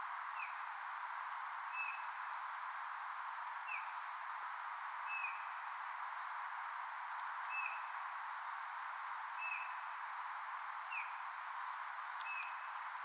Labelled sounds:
Eurasian Bullfinch (Pyrrhula pyrrhula)
- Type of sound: call